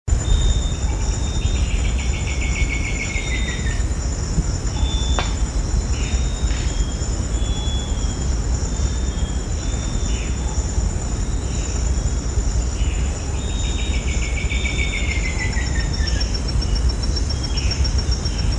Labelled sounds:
Elegant Woodcreeper (Xiphorhynchus elegans)
- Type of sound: song
- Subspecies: ornatus
- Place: Sucumbíos: Garzacocha, Ecuador
- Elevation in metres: 190
- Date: 2007-10-06